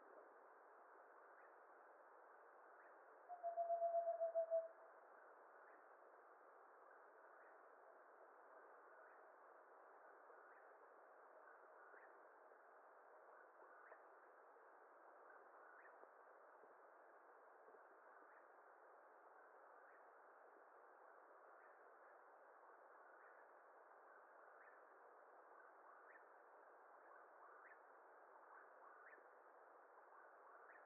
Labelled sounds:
Whiskered Screech Owl (Megascops trichopsis)
- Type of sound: song